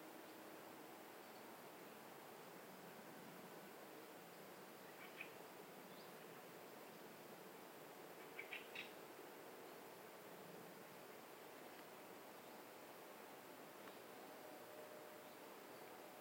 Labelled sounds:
Fieldfare (Turdus pilaris)